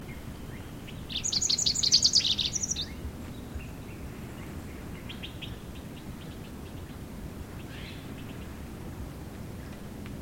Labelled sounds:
Rufous-crowned Sparrow (Aimophila ruficeps)
- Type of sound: song
- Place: Rubio Canyon, Altadena, San Gabriel Mountains, Los Angeles County, California, United States
- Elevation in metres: 550
- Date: 2017-02-02 08:02